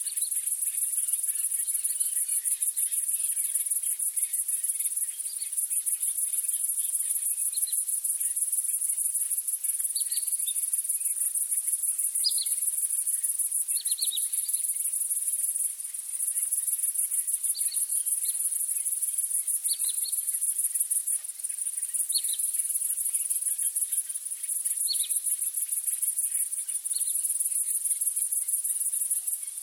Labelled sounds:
Wood Sandpiper (Tringa glareola)
- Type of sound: nocturnal flight call
- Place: Nyköping Municipality, Södermanland County, Sweden
- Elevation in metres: 10
- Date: 2022-07-25 02:55